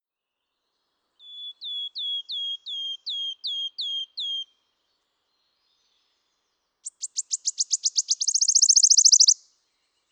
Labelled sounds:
Wood Warbler (Phylloscopus sibilatrix)
- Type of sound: song
- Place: Älvsjöskogen, Brännkyrka, Södermanland, Sweden
- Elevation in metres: 50
- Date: 2021-05-23 06:34